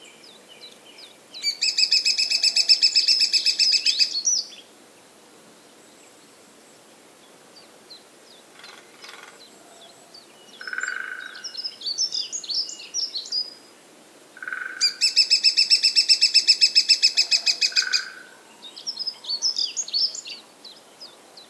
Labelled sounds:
Lesser Spotted Woodpecker (Dryobates minor)